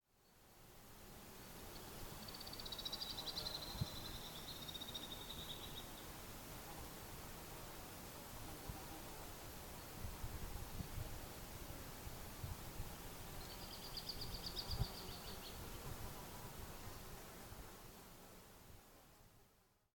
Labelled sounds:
Alpine Swift (Tachymarptis melba)
- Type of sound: call
- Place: Fara San Martino, Provincia di Chieti, Abruzzo, Italy
- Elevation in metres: 440
- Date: 2022-08-16 06:00
- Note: A small group flying over the Gorges of Fara